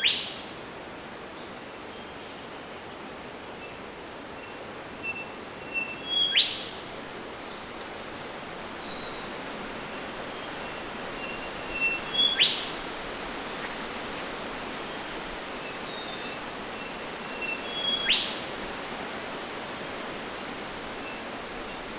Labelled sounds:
Australian Golden Whistler (Pachycephala pectoralis)
- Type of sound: call